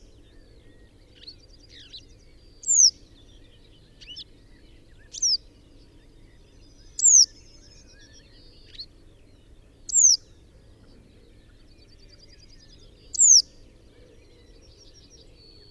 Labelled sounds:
Western Yellow Wagtail (Motacilla flava)